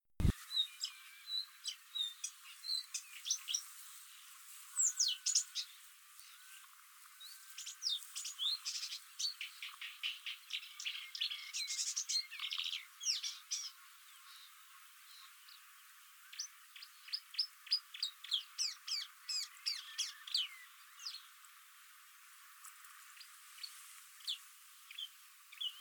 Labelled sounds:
Marsh Warbler (Acrocephalus palustris)
- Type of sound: song
- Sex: male
- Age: adult
- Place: Burravoe, Shetland Islands, Scotland, United Kingdom
- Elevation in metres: 20
- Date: 2020-06-08 06:00